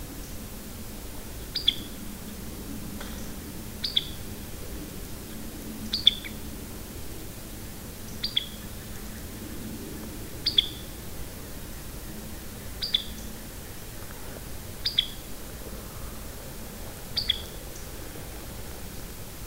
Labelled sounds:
Summer Tanager (Piranga rubra)
- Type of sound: call